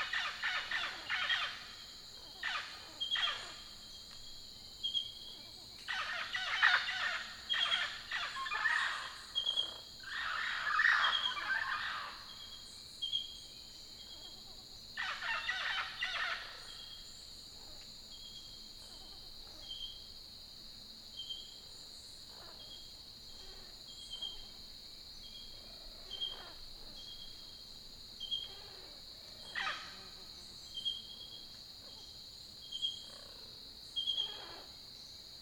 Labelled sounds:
Southern Mealy Amazon (Amazona farinosa)